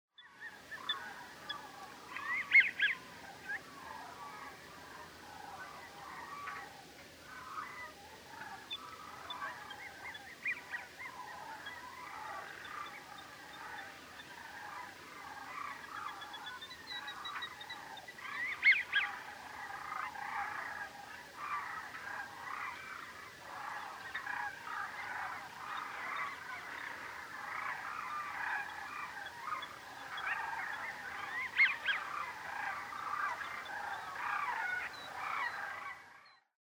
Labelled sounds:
American Wigeon (Mareca americana)
- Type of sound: call
- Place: Twin Lakes Golf Course, Willcox, Arizona, United States
- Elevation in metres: 1300
- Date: 2012-02-09 11:27